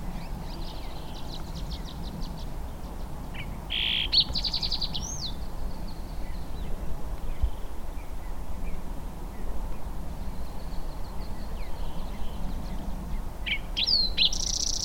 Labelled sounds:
Green-tailed Towhee (Pipilo chlorurus)
- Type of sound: song